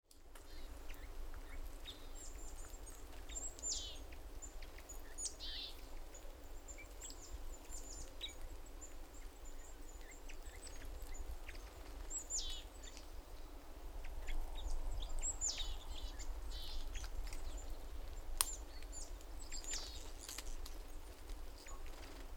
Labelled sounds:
Red Crossbill (Loxia curvirostra)
- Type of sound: chitter calls, flight call, quiet calls
- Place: Gmina Lipowiec Kościelny, Mława County, Masovian Voivodeship, Poland
- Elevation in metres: 150
- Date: 2017-01-22 09:30
- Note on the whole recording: Flock feeding in pine-larch forest. At 1:13.9 alarm call of Blue Tits and Red Crossbills' escaping reaction